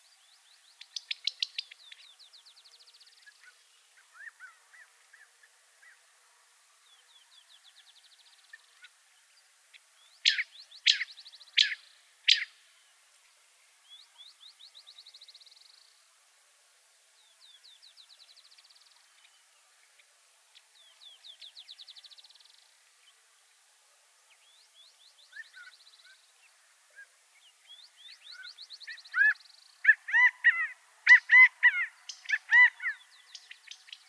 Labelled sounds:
California Quail (Callipepla californica)